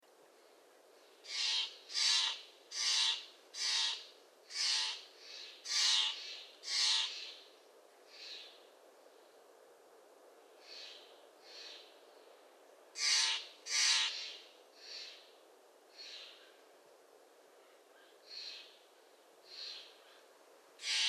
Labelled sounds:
Steller's Jay (Cyanocitta stelleri)
- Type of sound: call
- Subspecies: macrolopha
- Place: Barfoot Park, Chiricahua Mountains, Cochise County, Arizona, United States
- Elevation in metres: 2500
- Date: 2020-08-14 05:29
- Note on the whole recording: waking up at dawn calls by one bird, two others doing similar things on both sides; C. s. diademata of others